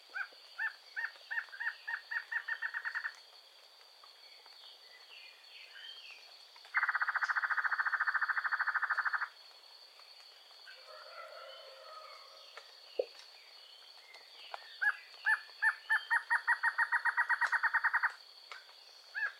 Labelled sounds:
Northern Slaty Antshrike (Thamnophilus punctatus)
- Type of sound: call, duet, song
- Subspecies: leucogaster
- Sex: female, male
- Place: La Chonta (near Pucabamba), Chinchipe, Zamora Chinchipe, Ecuador
- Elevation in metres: 1200
- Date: 2021-07-18 06:30